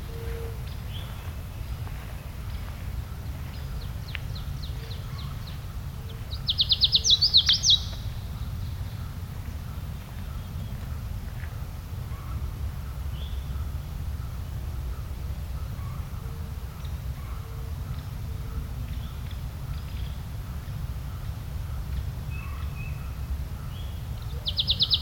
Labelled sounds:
Common Yellowthroat (Geothlypis trichas)